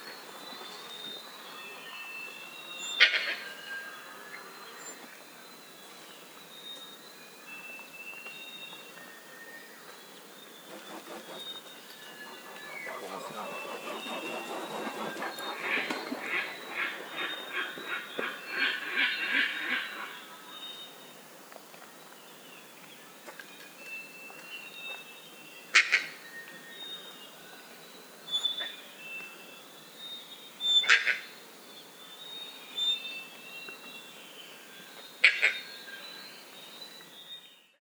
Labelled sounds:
White-thighed Hornbill (Bycanistes albotibialis)
- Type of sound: call